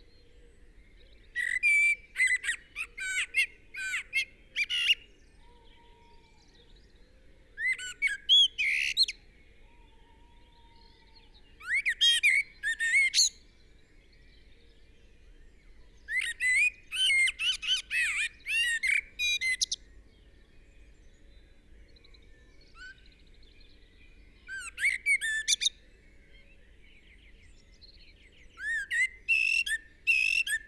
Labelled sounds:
Common Blackbird (Turdus merula)
- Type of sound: song